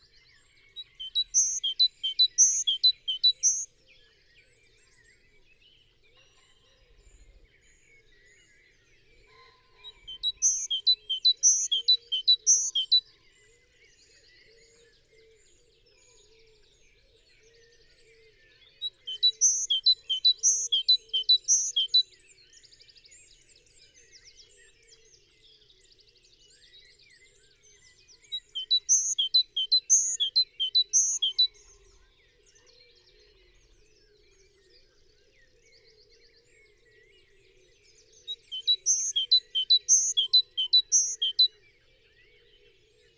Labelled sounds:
Great Tit (Parus major)
- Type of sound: call